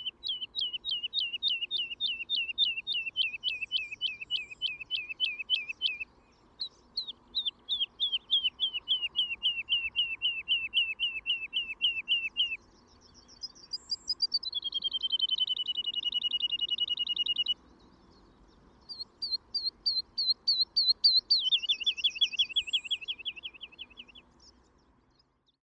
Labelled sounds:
Woodlark (Lullula arborea)
- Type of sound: song